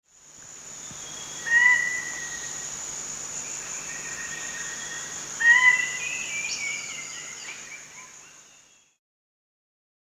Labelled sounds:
Dark-throated Oriole (Oriolus xanthonotus)
- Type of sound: call
- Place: Danum Valley, Sabah, Borneo, Malaysia
- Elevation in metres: 240